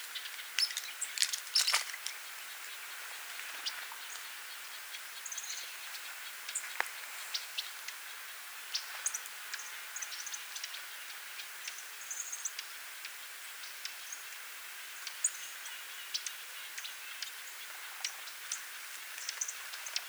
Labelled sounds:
Dark-eyed Junco (Junco hyemalis)